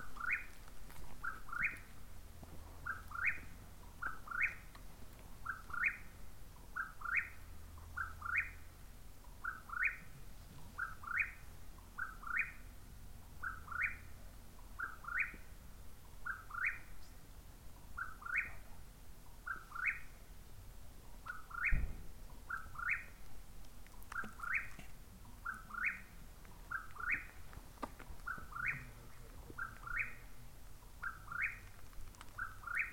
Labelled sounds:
Mexican Whip-poor-will (Antrostomus arizonae)